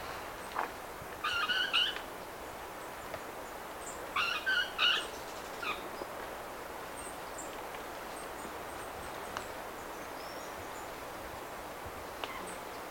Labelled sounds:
Fuertes's Parrot (Hapalopsittaca fuertesi)
- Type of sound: call, flight call
- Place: Finca La Judea, Vereda Pedregales Alto, Génova, Quindio, Colombia
- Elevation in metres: 3300
- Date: 2009-04-11 12:25
- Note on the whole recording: OHM060A. 2444. Grupo de tres individuos en borde de bosque